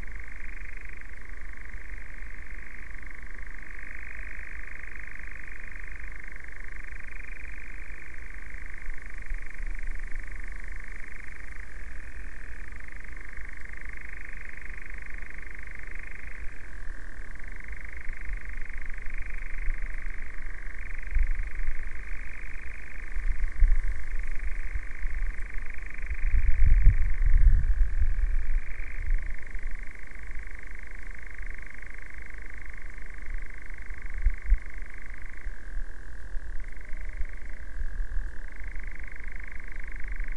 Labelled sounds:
European Nightjar (Caprimulgus europaeus)